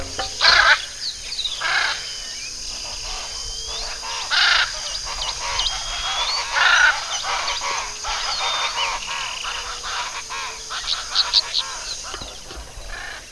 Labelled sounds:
Hyacinth Macaw (Anodorhynchus hyacinthinus)
- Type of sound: call, calls, perched
- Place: Pousada o Pantaneiro, Transpantaneira Hwy., Mato Grosso, Brazil
- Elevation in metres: 110
- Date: 1993-11-18